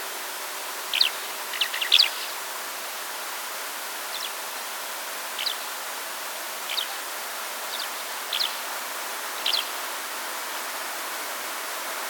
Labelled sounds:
Eurasian Skylark (Alauda arvensis)
- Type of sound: nocturnal flight call